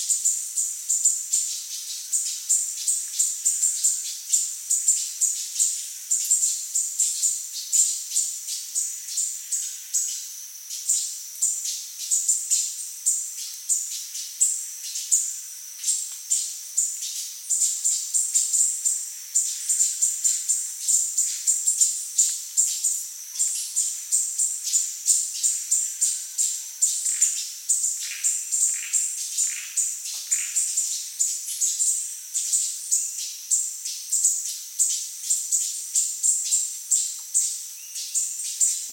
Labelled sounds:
Purple Honeycreeper (Cyanerpes caeruleus)
- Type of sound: song